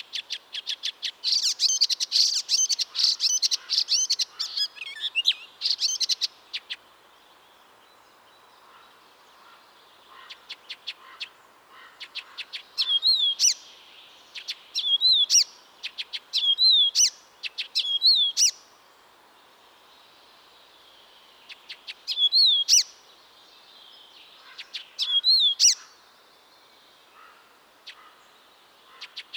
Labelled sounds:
Icterine Warbler (Hippolais icterina)
- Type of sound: song